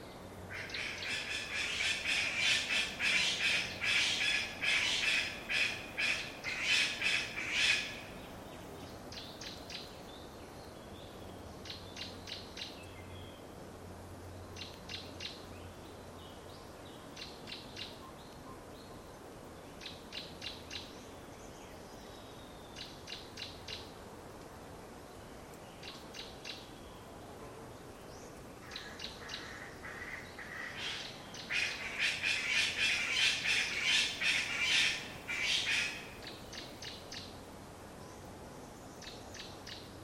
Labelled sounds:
Scaly Spurfowl (Pternistis squamatus)
- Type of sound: song
- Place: Thigiri Forest, Nairobi, Kenya
- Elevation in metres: 1700
- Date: 2013-05-19 13:30